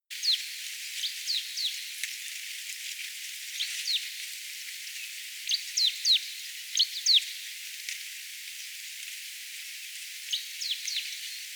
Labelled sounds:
Singing Cisticola (Cisticola cantans)
- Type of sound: song
- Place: Banda-cottage, forest edge, agricultur landscape, Mafwemiro forest, Mpwapwa, Dodoma Region, Tanzania
- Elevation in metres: 1864
- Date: 2019-06-17 10:06
- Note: Volume increase and high pass applied using Audacity. For the time being uploaded as Cisticola cantans but ID is uncertain!